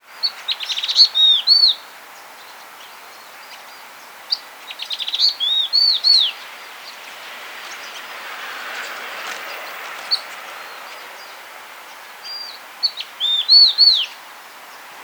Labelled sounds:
Vinous-throated Parrotbill (Sinosuthora webbiana)
- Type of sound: call, song
- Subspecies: fulvicauda
- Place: 大宁水库及其东部永定河废弃河道, Beijing, China
- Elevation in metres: 50
- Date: 2023-04-01 08:00
- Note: call of a particularly excited bird from the flock in bushes, calling while standing at the upper part of the bush, standing out unlike its noisy-and-secretive nature same as in XC790235